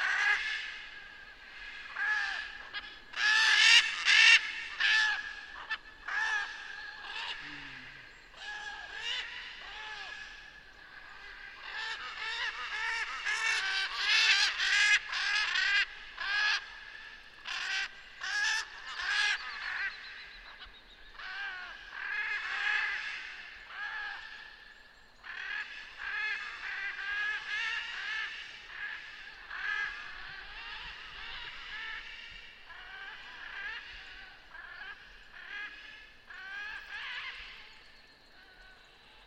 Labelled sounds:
Military Macaw (Ara militaris)
- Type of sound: flight call